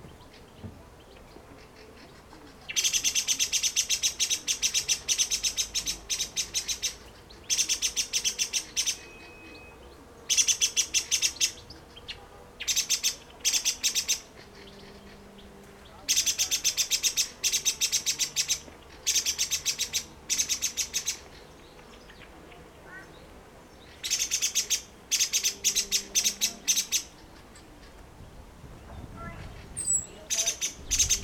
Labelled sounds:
Song Thrush (Turdus philomelos)
- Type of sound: alarm call